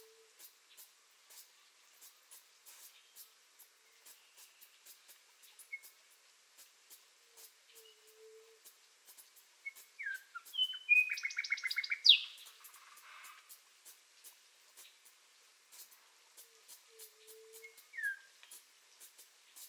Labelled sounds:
Sinaloa Wren (Thryophilus sinaloa)
- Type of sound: song